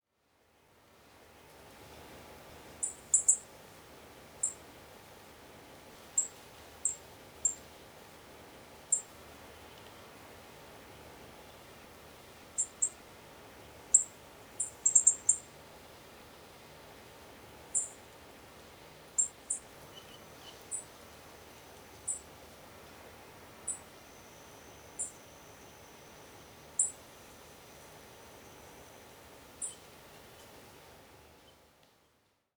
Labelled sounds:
Yellow-throated Bunting (Emberiza elegans)
- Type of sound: call
- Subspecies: elegantula
- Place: Heilongtan Park, Kunming, Yunnan, China
- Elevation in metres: 2000
- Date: 2023-07-13 11:10